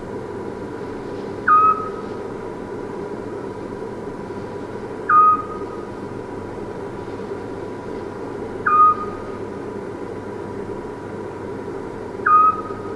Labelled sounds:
Eurasian Scops Owl (Otus scops)
- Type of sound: song